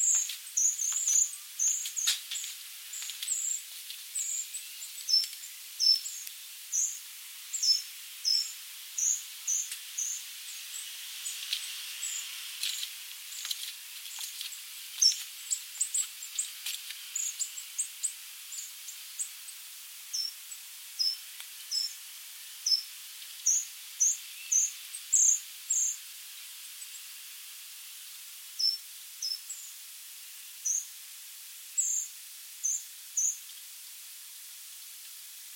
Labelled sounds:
Short-toed Treecreeper (Certhia brachydactyla)
- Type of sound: call